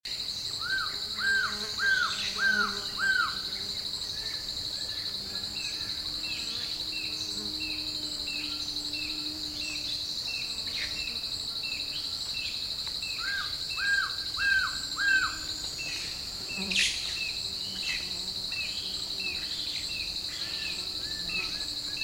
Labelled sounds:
Guianan Trogon (Trogon violaceus)
- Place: PNN Chiribiquete, sararamano, Colombia
- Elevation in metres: 350
- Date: 2000-01-04